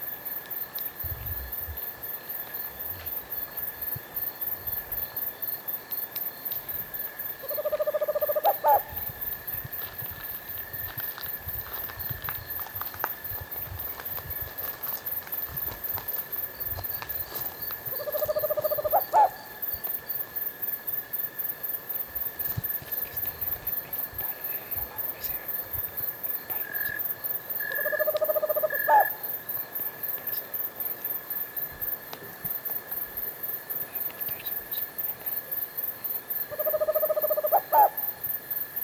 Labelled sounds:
Tropical Screech Owl (Megascops choliba)